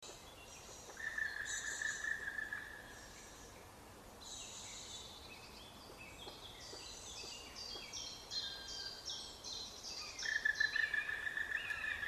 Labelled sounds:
Black Woodpecker (Dryocopus martius)
- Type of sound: call, song
- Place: Heiligenberg (Heidelberg), Karlsruhe, Baden-Württemberg, Germany
- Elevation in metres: 440
- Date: 2019-07-08 06:06